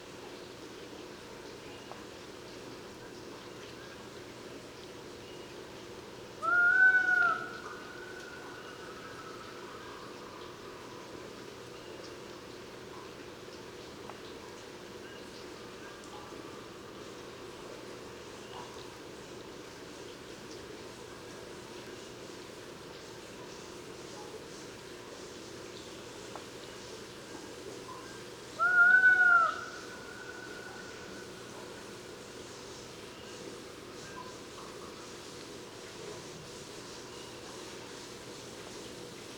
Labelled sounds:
Brown Wood Owl (Strix leptogrammica)
- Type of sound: song
- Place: Lalashan, Taiwan
- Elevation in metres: 1400
- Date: 2021-04-07 02:00